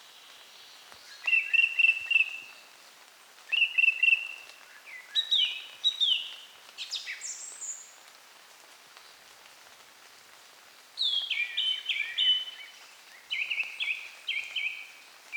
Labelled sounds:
Song Thrush (Turdus philomelos)
- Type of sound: song